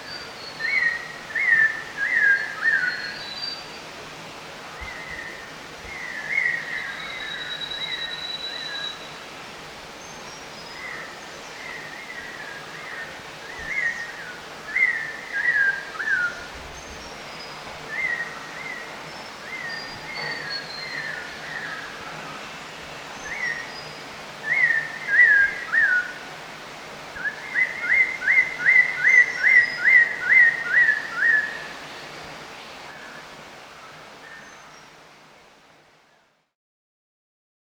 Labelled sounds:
Chestnut-hooded Laughingthrush (Pterorhinus treacheri)
- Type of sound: song